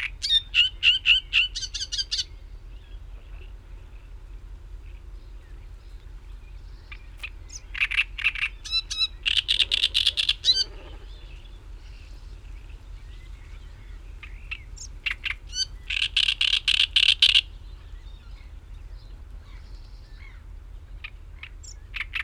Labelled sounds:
Great Reed Warbler (Acrocephalus arundinaceus)
- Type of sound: song